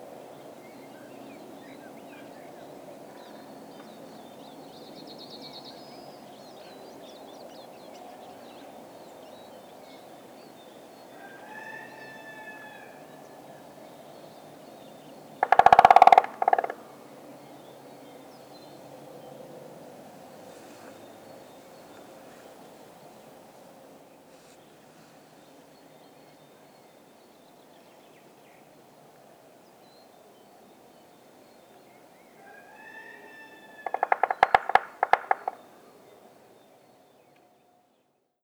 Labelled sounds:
White-backed Woodpecker (Dendrocopos leucotos)
- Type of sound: drumming